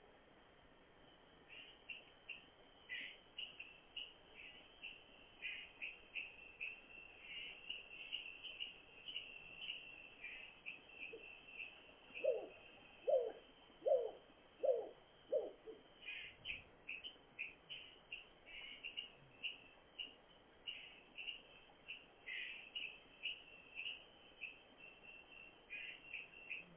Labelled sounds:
Mottled Owl (Strix virgata)
- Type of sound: song